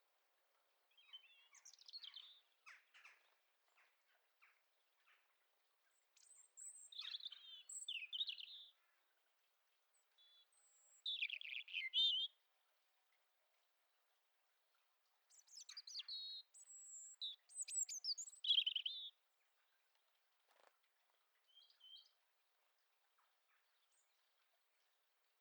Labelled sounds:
European Robin (Erithacus rubecula)
- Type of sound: song